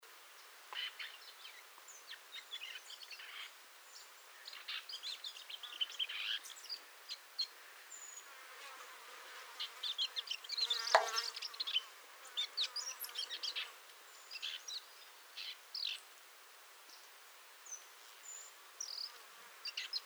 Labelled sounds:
House Wren (Troglodytes aedon)
- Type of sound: call, subsong
- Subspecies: cahooni
- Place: Mesa El Campanero, Yécora, Sonora, Mexico
- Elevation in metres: 2000
- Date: 2013-08-16 10:14
- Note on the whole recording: singing a very soft song from about 5m away, a meter off the ground in a pile of branches; sounds like subsong to me, otherwise a whisper song (adults were no longer singing in mid-August at this location)